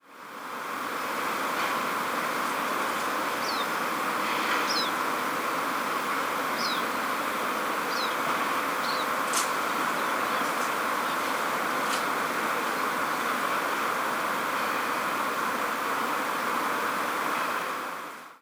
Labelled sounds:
Eurasian Siskin (Spinus spinus)
- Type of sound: flight call
- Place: Bromley-by-Bow, United Kingdom
- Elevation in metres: 10
- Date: 2008-10-16 09:00